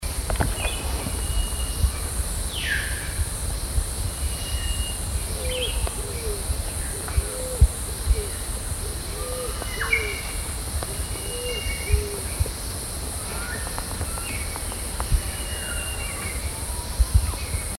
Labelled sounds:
Brown-winged Starling (Aplonis grandis)
- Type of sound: call
- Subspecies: macrura
- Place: Mt Austen, Guadalcanal, Solomon Islands
- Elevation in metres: 360
- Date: 2006-11-19 08:00
- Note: Id?. Also unidentified birds. Tape ref. A 591-599